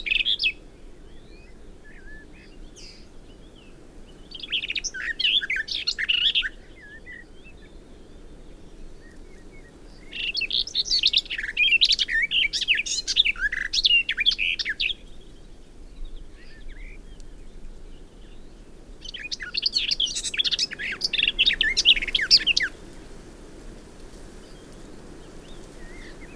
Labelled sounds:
Garden Warbler (Sylvia borin)
- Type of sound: song